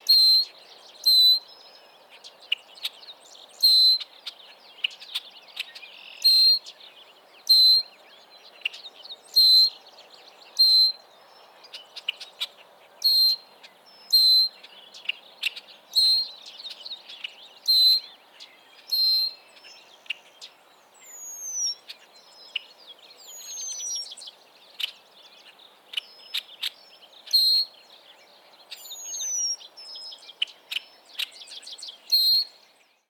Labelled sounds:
Red-winged Blackbird (Agelaius phoeniceus)
- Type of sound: alarm call
- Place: Dordt College Prairie, Sioux, Iowa, United States
- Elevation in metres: 425
- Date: 2011-07-03 06:10